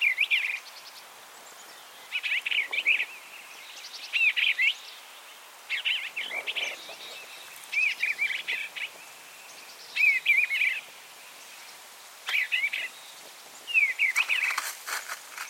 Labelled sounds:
Eastern Bluebird (Sialia sialis)
- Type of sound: song